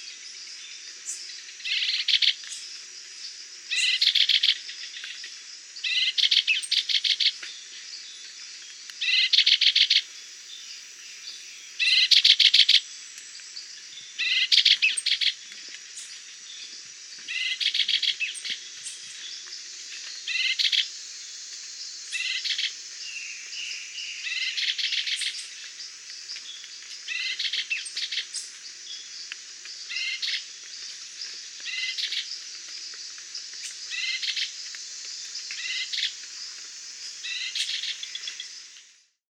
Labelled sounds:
Spot-crowned Euphonia (Euphonia imitans)
- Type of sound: song